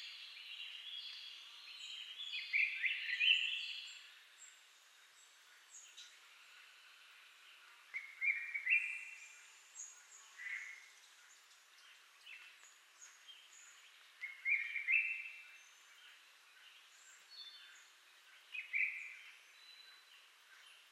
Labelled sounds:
Yellow Grosbeak (Pheucticus chrysopeplus)
- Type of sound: song